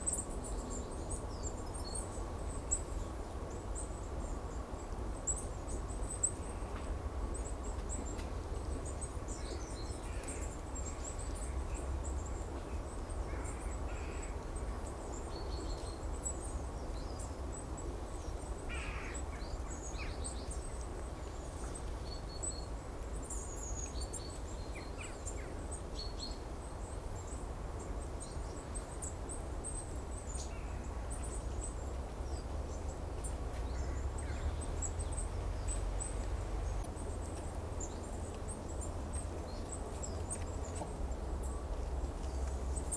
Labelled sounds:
Coal Tit (Periparus ater)